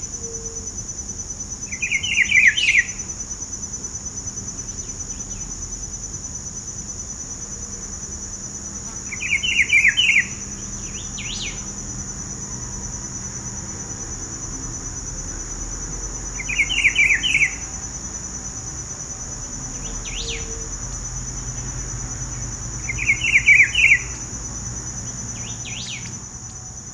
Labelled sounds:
Rufous-browed Peppershrike (Cyclarhis gujanensis)
- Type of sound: song